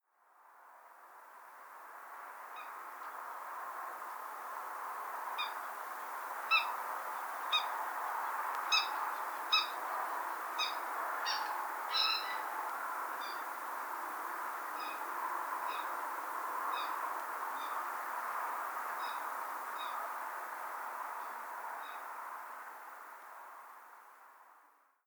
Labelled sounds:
Greater White-fronted Goose (Anser albifrons)
- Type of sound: aberrant, call, nocturnal flight call
- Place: Ida Gerhard, Netherlands
- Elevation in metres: 10
- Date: 2019-11-22 21:34
- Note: Could be mistaken for Eurasian Coot (Fulica atra)